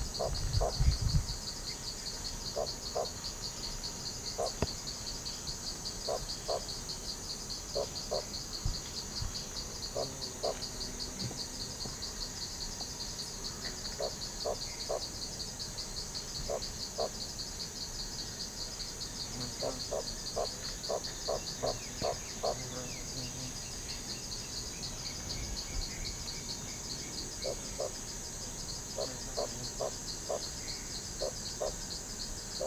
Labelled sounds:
Large-tailed Nightjar (Caprimulgus macrurus)
- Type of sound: call